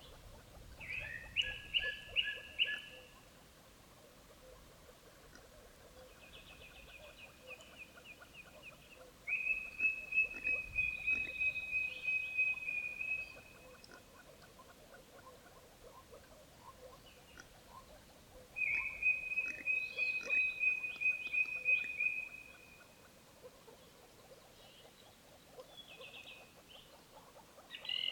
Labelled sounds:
Smew (Mergellus albellus)
- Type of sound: song